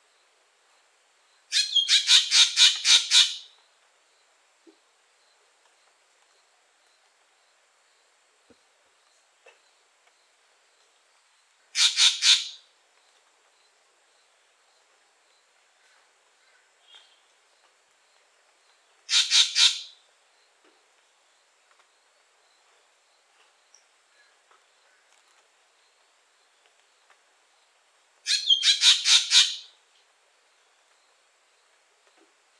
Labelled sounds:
Spangled Drongo (Dicrurus bracteatus)
- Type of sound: call